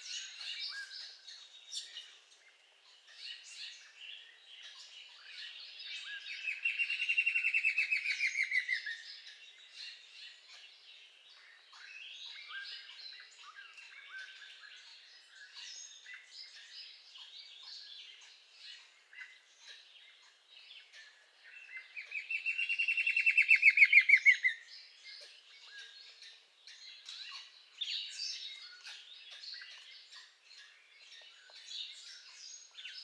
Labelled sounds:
Ivory-billed Woodcreeper (Xiphorhynchus flavigaster)
- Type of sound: song